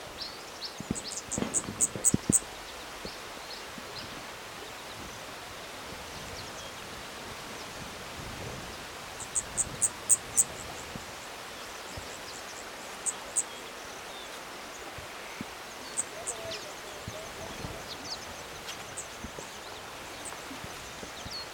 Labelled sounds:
Red-collared Widowbird (Euplectes ardens)
- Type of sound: song
- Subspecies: ardens
- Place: Ussoke (near Cangôma), Londuimbale, Huambo, Angola
- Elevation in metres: 1700
- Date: 2018-05-16 13:30